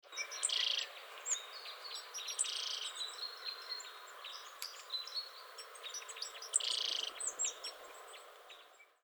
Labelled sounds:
Willow Tit (Poecile montanus)
- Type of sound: call
- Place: Gmina Lipowiec Kościelny, mławski, mazowieckie, Poland
- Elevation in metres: 160
- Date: 2014-03-05 14:00